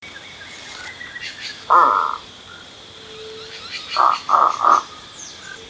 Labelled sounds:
Great Egret (Ardea alba)
- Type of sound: song
- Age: adult
- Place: Goiânia, Goiás, Fazenda Lageado, Brazil
- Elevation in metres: 900
- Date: 2021-07-16 6:37